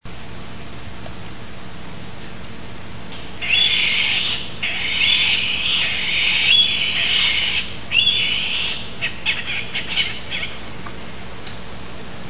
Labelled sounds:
Yellow-headed Caracara (Milvago chimachima)
- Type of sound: call
- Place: Aquiraz, state of Ceará, in a mangrove, Brazil
- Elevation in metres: 12
- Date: 2006-08-05 17:50